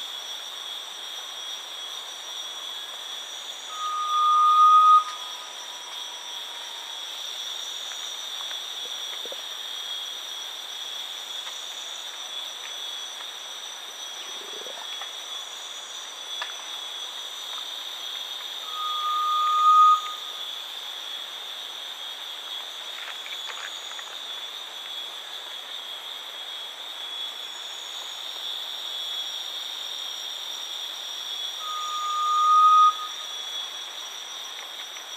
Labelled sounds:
Garnet Pitta (Erythropitta granatina)
- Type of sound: song